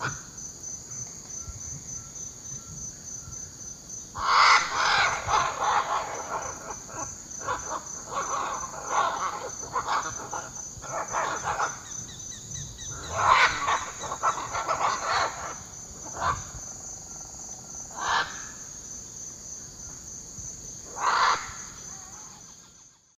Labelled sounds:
Scarlet Macaw (Ara macao)
- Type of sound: call